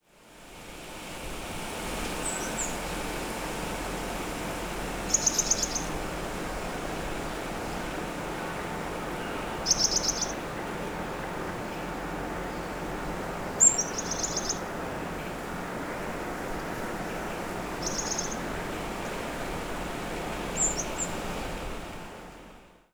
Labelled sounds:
Japanese Tit (Parus minor)
- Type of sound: call
- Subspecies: minor
- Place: Tianlin Community, Shanghai, China
- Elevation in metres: 10
- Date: 2023-01-24 10:29